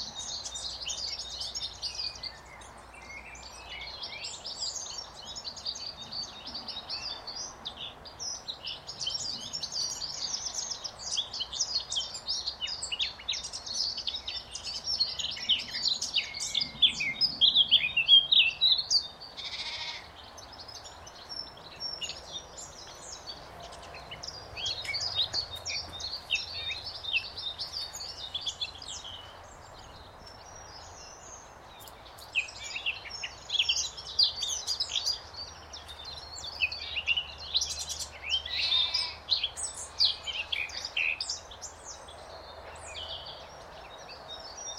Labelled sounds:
Eurasian Blackcap (Sylvia atricapilla)
- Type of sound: song